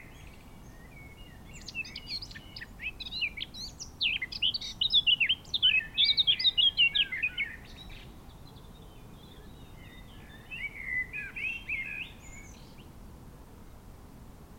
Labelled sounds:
Eurasian Blackcap (Sylvia atricapilla)
- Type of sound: song